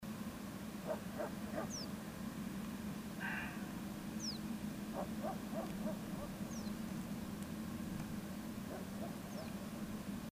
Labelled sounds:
Common Reed Bunting (Emberiza schoeniclus)
- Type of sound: nocturnal flight call
- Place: Białystok, Białystok, podlaskie, Poland
- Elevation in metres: 150
- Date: 2019-11-04 03:30
- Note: Canis lupus familiaris and capreolus capreolus in the background :)